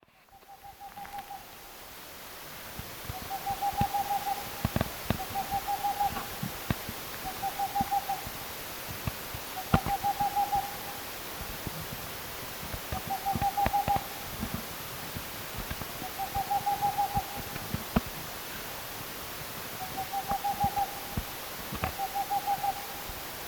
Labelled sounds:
Boreal Owl (Aegolius funereus)
- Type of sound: song
- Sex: male
- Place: Kolsätt, Jollars, Sweden
- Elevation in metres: 360
- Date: 2022-01-21 20:30